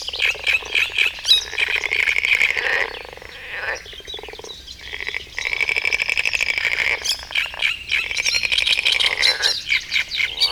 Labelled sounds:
Marsh Frog (Pelophylax ridibundus)
- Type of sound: advertisement call